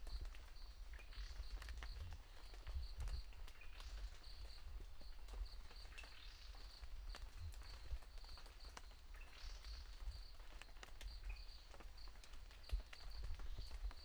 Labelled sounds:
Grey-breasted Wood Wren (Henicorhina leucophrys)
- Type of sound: alarm call